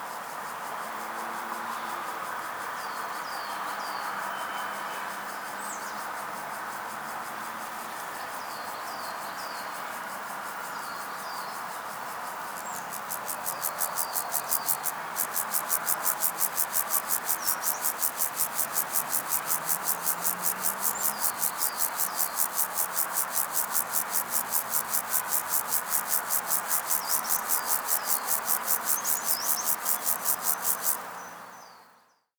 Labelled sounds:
Heath Grasshopper (Chorthippus vagans)
- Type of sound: calling song